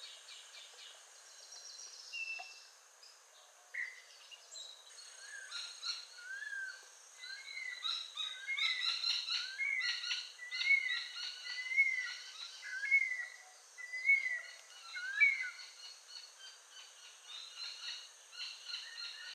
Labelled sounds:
Grey Hawk (Buteo plagiatus)
- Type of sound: song